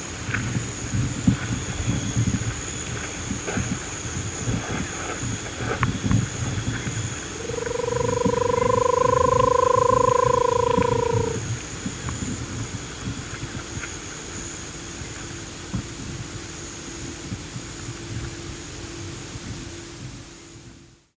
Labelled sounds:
West Peruvian Screech Owl (Megascops roboratus)
- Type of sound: song